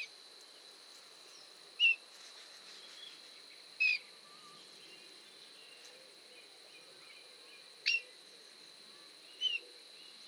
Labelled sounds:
Eurasian Reed Warbler (Acrocephalus scirpaceus)